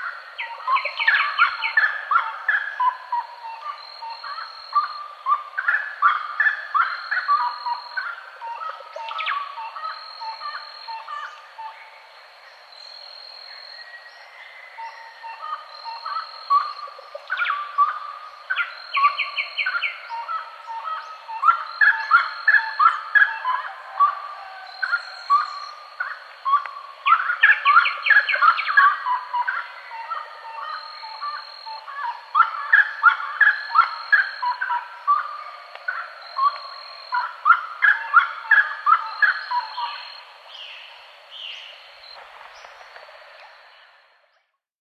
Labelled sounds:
Grey-cowled Wood Rail (Aramides cajaneus)
- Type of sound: song